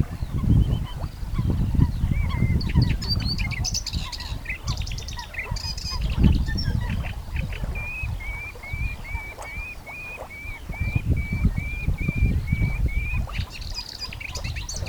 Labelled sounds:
Moustached Warbler (Acrocephalus melanopogon)
- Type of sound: song